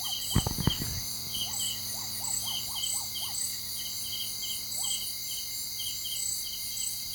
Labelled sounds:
Bates's Nightjar (Caprimulgus batesi)
- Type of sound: song
- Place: Semuliki Forest NP, Uganda
- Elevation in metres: 700
- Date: 2023-07-06 19:30